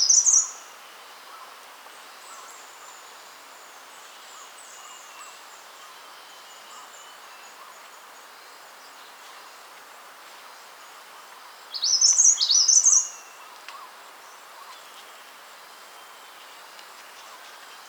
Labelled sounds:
Davison's Leaf Warbler (Phylloscopus intensior)